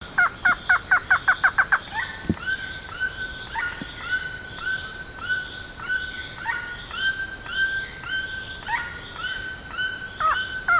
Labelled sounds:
Northern Slaty Antshrike (Thamnophilus punctatus)
- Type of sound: song
- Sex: female, male
- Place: Porto Grande, Porto Grande, Amapá, Brazil
- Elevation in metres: 90
- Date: 2016-03-14 08:30